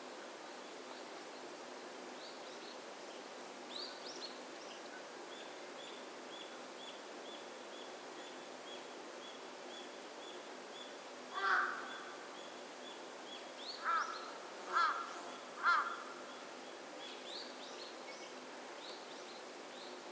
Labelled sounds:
Large-billed Crow (Corvus macrorhynchos)